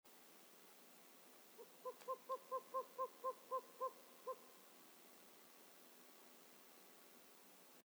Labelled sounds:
Greater Roadrunner (Geococcyx californianus)
- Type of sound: guttural call series
- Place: Paradise Cemetery, Chiricahua Mountains, Cochise County, Arizona, United States
- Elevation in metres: 1600
- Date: 2012-04-01 07:56